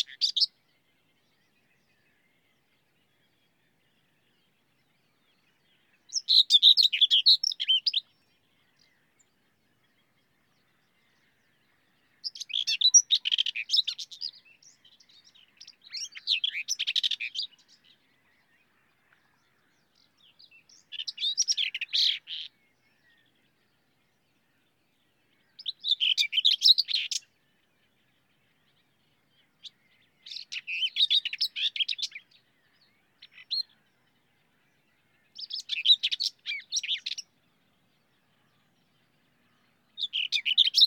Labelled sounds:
Common Whitethroat (Curruca communis)
- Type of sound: song